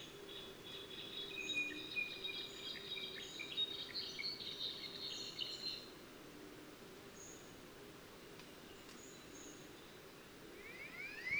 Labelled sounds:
Highland Guan (Penelopina nigra)